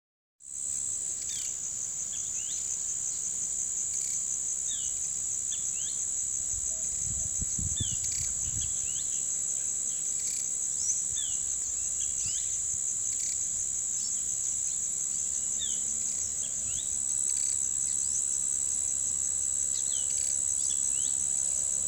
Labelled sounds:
Plain-crowned Spinetail (Synallaxis gujanensis)
- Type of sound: song
- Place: Rio Branco, Ramal do Perigoso, Acre, Brazil
- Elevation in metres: 160
- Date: 2015-05-02 10:09
- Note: Recorded in the vicinity of Rio Branco, city